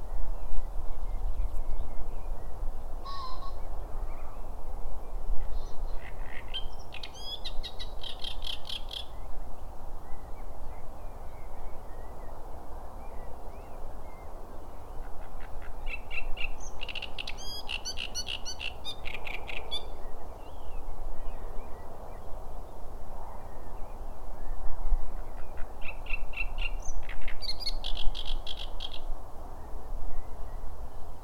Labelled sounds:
Great Reed Warbler (Acrocephalus arundinaceus)
- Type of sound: song